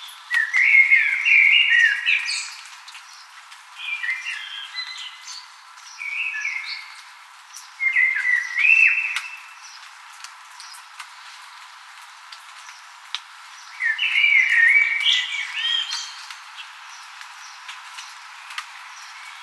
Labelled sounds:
Common Blackbird (Turdus merula)
- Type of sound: song